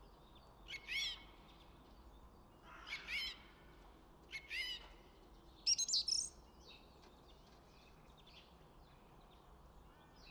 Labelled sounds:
Song Thrush (Turdus philomelos)
- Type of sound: song